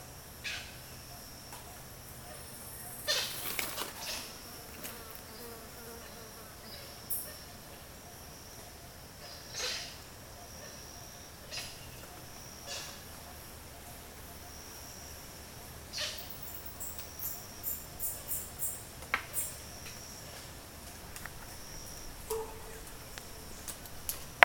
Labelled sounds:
Visayan Hornbill (Penelopides panini)
- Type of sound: call